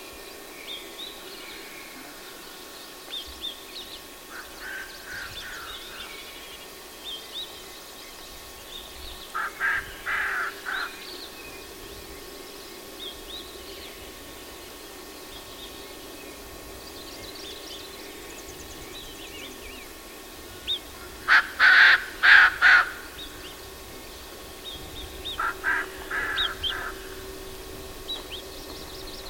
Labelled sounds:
Koklass Pheasant (Pucrasia macrolopha)
- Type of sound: song